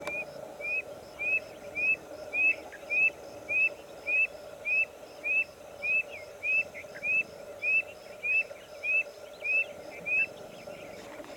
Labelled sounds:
Painted Bush Quail (Perdicula erythrorhyncha)
- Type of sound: song
- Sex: male
- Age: adult
- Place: Gureghar, Satara, Maharashtra, India
- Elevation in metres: 1300
- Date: 2020-09-03 17:00
- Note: Heard the call from long distance and approached the bird. There were two males calling each other. I reached nearby to one and recorded the call